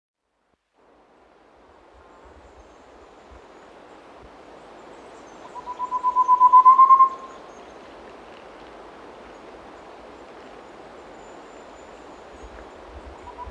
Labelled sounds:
Grey-naped Antpitta (Grallaria griseonucha)
- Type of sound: song
- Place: Pico Humbolt trail, Parque Nacional Sierra Nevada, Merida, Venezuela
- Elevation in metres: 2700
- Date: 2006-11-08